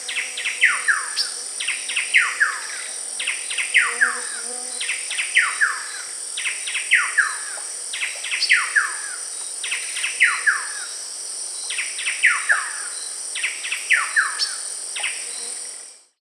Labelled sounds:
Coraya Wren (Pheugopedius coraya)
- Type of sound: call
- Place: Sani Lodge, Sucumbíos, Ecuador
- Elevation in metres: 240
- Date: 2019-05-07 14:00